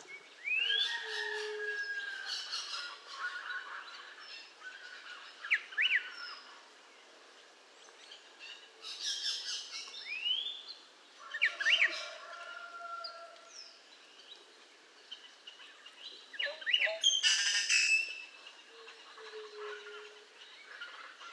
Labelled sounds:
Yellow Grosbeak (Pheucticus chrysopeplus)
- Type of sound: song